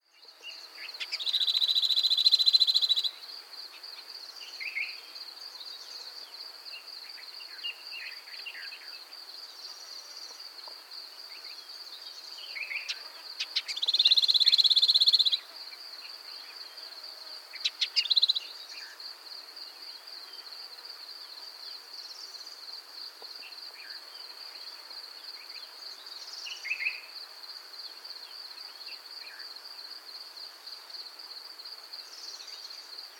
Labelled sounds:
Shining Sunbird (Cinnyris habessinicus)
- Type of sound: call, song
- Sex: male
- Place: Ayn Hamran, Dhofar Governorate, Oman
- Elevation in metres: 110
- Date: 2017-11-25 06:15
- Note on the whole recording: Bird at the top of a fig tree at dawn. Recording equipment : Olympus LS-12 + Sennheiser ME66 Sound editing : Light high pass filtering with Audacity